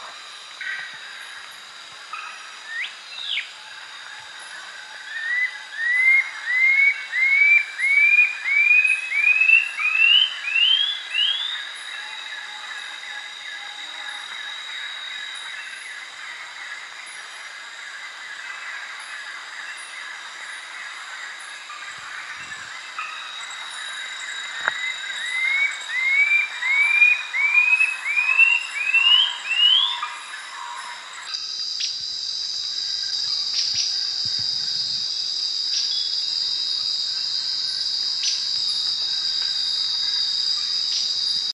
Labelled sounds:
Common Scale-backed Antbird (Willisornis poecilinotus)